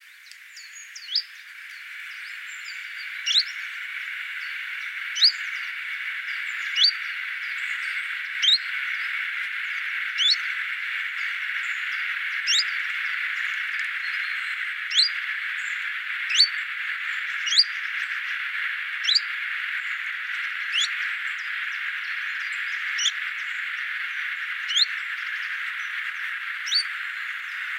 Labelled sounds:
Common Chiffchaff (Phylloscopus collybita)
- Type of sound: call
- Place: Augsburg, Lech km 47, 0--km 50, 4, Germany
- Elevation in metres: 500
- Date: 2014-09-30 08:00
- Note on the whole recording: at riverside of 'Lech' -- acustic polution: railroad